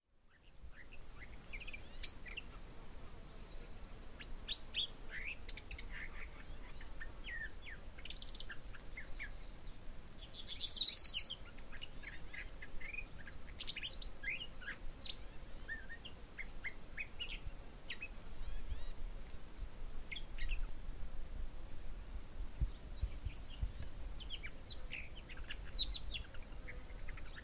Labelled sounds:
Eastern Orphean Warbler (Curruca crassirostris)
- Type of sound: song
- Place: Ayn Hamran, Dhofar, Oman
- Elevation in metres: 90
- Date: 2014-12-03 09:00